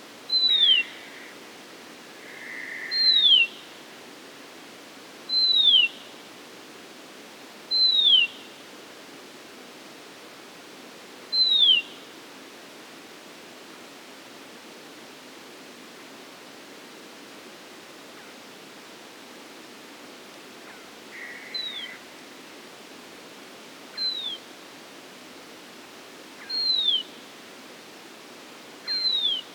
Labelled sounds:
Horsfield's Bronze Cuckoo (Chrysococcyx basalis)
- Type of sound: song